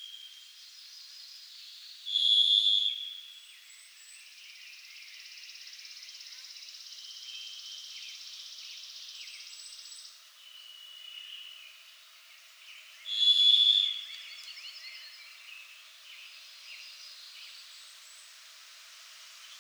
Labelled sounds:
Varied Thrush (Ixoreus naevius)
- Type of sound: song